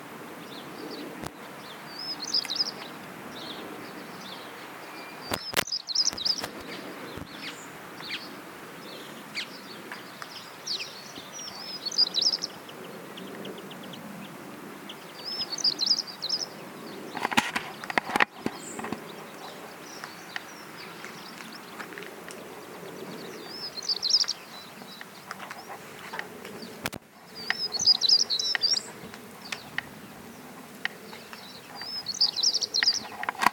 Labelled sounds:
European Stonechat (Saxicola rubicola)
- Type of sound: song
- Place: Power Head, County Cork, Ireland
- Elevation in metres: 10
- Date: 2018-04-08 15:00
- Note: Male 'hibernans type' in crystallised song from a telegraph pole. High pass filter applied under 1kHz